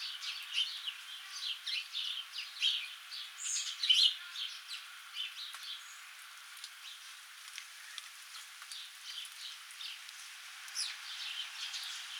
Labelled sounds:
House Sparrow (Passer domesticus)